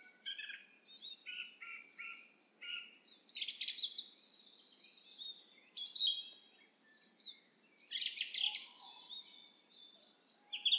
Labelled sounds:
Song Thrush (Turdus philomelos)
- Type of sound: song